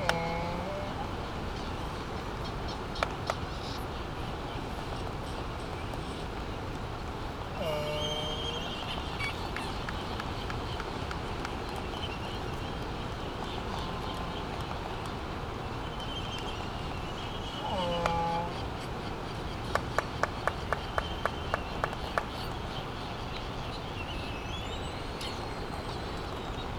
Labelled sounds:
Laysan Albatross (Phoebastria immutabilis)
- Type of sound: display